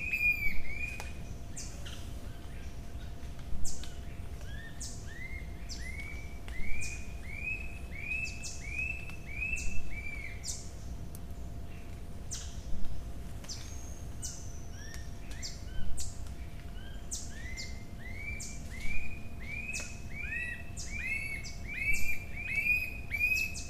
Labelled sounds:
Grey-hooded Attila (Attila rufus)
- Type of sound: song